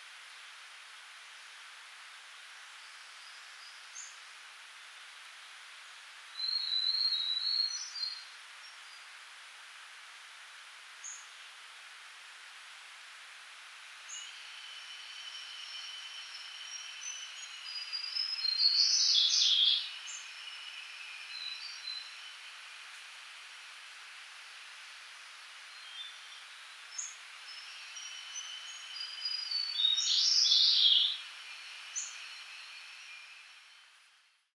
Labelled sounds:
Slaty-bellied Tesia (Tesia olivea)
- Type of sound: song